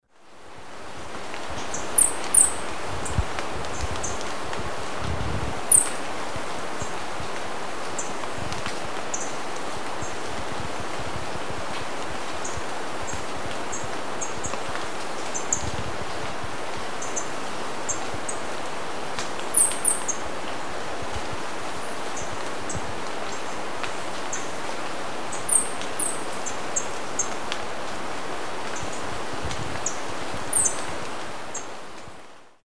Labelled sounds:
Golden-winged Manakin (Masius chrysopterus)
- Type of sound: call
- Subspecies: peruvianus
- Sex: female, male
- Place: San Martín: 'Abra Patricia camp 1', ca. 25 km ENE of Florida, Peru
- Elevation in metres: 1800
- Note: Moore et al. 2013: Bird Sounds of Ecuador DVD 2 males and a female